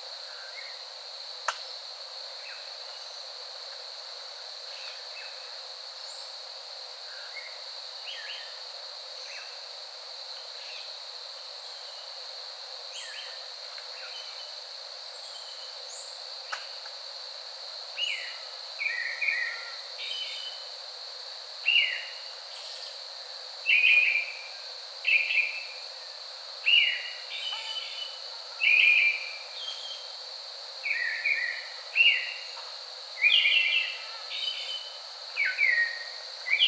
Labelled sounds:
White-throated Thrush (Turdus assimilis)
- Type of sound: song